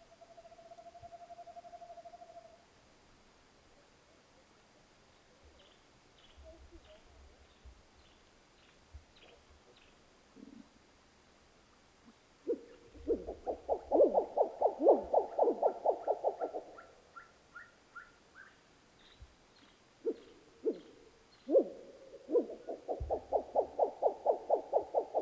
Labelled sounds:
Mottled Owl (Strix virgata)